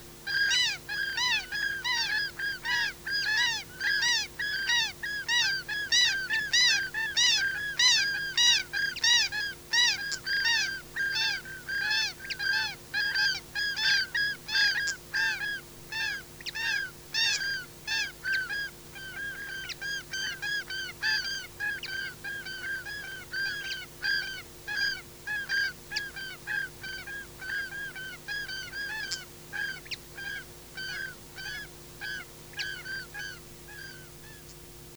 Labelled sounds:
Andean Gull (Chroicocephalus serranus)
- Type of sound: call